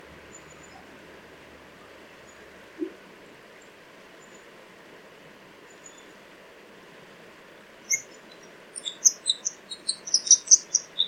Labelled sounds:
White-throated Dipper (Cinclus cinclus)
- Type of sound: song
- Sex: male
- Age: adult
- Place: Enns Brücke (near Trautenfels), Liezen, Steiermark, Austria
- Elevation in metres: 650
- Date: 2022-02-17 17:30